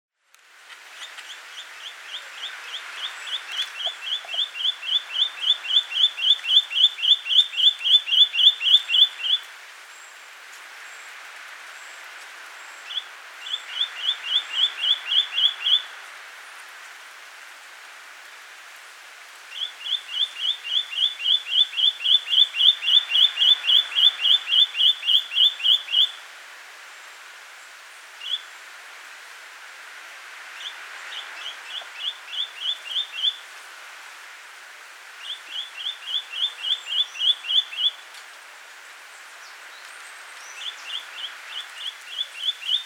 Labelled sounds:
Scrub Greenlet (Hylophilus flavipes)
- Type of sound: call, song
- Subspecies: insularis
- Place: Blue Waters Inn, Speyside, Tobago, Trinidad & Tobago
- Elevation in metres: 30
- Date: 2019-02-23 17:30
- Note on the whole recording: Song and calls from a pair as they foraged between 1-5m in vine tangles in semi-deciduous woodland on grounds of hotel. Wind and wave noise